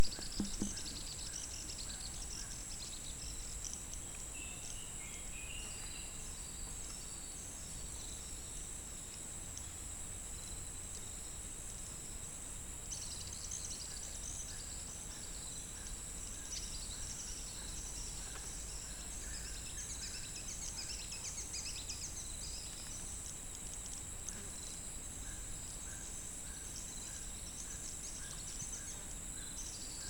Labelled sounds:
White-rumped Swiftlet (Aerodramus spodiopygius)
- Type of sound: flight call
- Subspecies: noonaedanae
- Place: Garu, West New Britain Province, Papua New Guinea
- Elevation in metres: 30
- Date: 2015-04-18 11:00
- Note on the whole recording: Calls emanating from an immense swarm of feeding swiftlets mixed with A. vanikorensis feeding at nearly ground level along overgrown palm plantation grid road. Perhaps 200 individuals